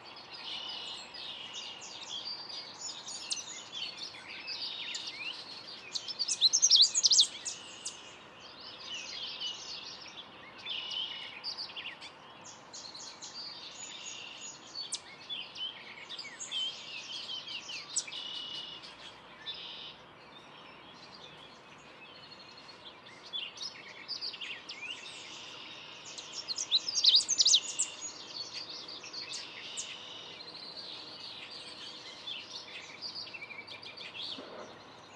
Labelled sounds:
Canada Warbler (Cardellina canadensis)
- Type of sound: song